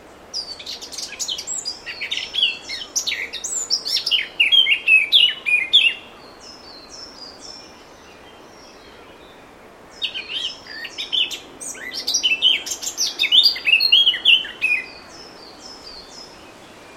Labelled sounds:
Eurasian Blackcap (Sylvia atricapilla)
- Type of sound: song